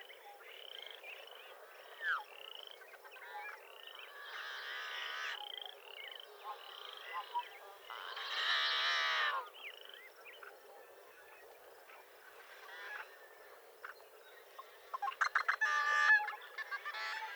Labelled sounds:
Yellow-headed Blackbird (Xanthocephalus xanthocephalus)